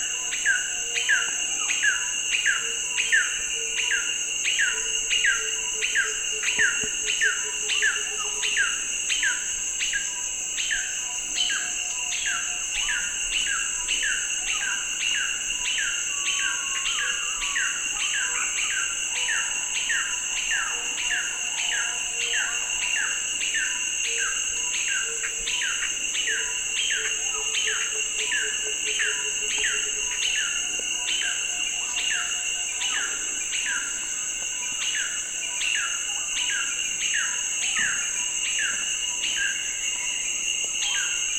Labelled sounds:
Grey-headed Bristlebill (Bleda canicapillus)
- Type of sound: call